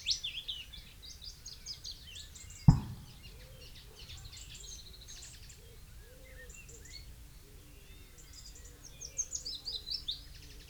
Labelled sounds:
Willow Warbler (Phylloscopus trochilus)
- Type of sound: song